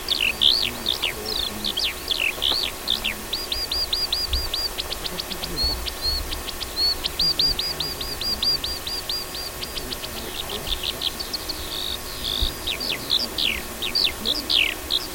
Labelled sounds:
Oriental Skylark (Alauda gulgula)
- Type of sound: song